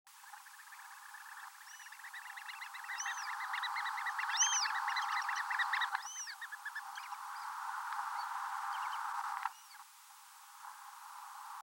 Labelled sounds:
American Oystercatcher (Haematopus palliatus)
- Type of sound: call, song
- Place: Parque Nacional da Lagoa do Peixe - Mostardas, Rio Grande do Sul, Brazil
- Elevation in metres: 0
- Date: 2008-10-17 16:15
- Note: frequency filtered because of wind